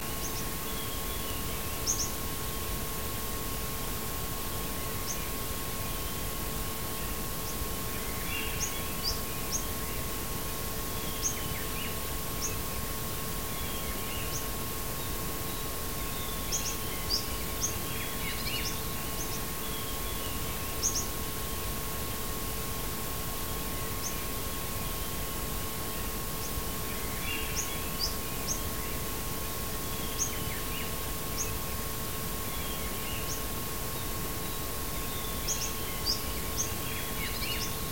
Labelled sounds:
White-tailed Crested Flycatcher (Elminia albonotata)
- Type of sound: call
- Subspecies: subcaerulea
- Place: Kimhandu Hill, Sinzine camp, Uluguru South F.R, Morogoro Region, Tanzania
- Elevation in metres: 1930
- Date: 1993-11-11 05:51
- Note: Call, type1 but variant2. I'm calling it variant as the Udzungwa birds are a bit different. Between the 17 and 18 second there is a very fast 'vibration/trembling ' of notes. As this sequence is repeated twice this 'vibration/trembling' part is heard again at the end of the second repetition